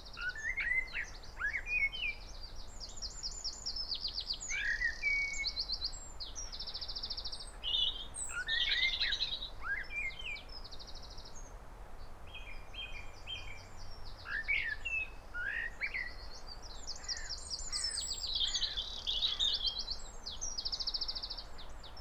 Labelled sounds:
Common Blackbird (Turdus merula)
- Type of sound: song